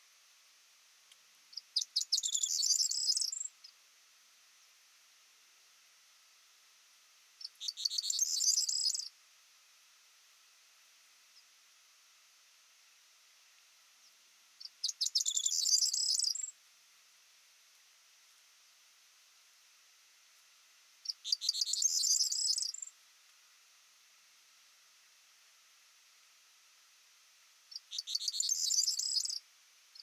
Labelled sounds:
Corn Bunting (Emberiza calandra)
- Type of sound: song